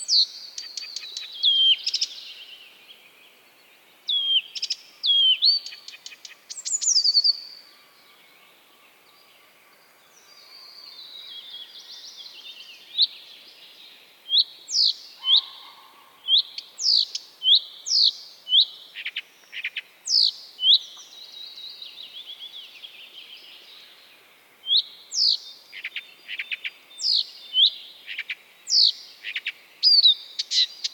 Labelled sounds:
Blyth's Reed Warbler (Acrocephalus dumetorum)
- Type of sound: song